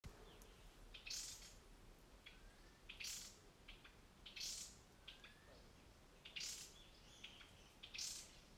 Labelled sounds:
Grey-breasted Wood Wren (Henicorhina leucophrys)
- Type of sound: call, song
- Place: Estacion Madre Selva, Provincia de Cartago, Costa Rica
- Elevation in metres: 2500
- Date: 2019-03-23 14:00
- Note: This bird was heard in secondary growth forest at ~2500m elevation in low to mid canopy